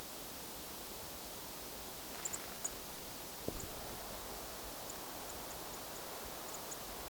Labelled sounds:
Dark-eyed Junco (Junco hyemalis)
- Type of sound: call
- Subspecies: mearnsi
- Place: Little Belt Mountains, Dry Wolf Creek area, Judith Basin County, Montana, United States
- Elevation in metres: 1700
- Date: 2017-04-02 11:34